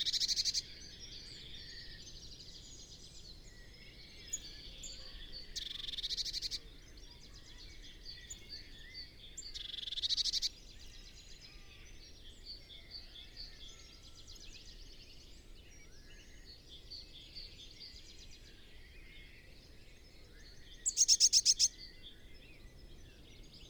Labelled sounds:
Eurasian Blue Tit (Cyanistes caeruleus)
- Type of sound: song